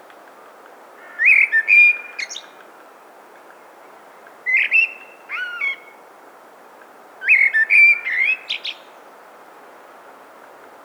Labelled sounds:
Common Blackbird (Turdus merula)
- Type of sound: song